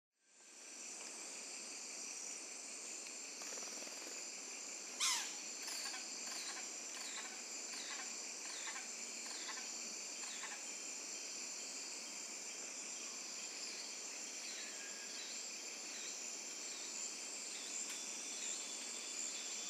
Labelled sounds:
White-chested Puffbird (Malacoptila fusca)
- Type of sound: song
- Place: Reserva Florestal Adolpho Ducke, Manaus, Amazonas, Brazil
- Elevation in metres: 80
- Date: 2014-07-17 11:30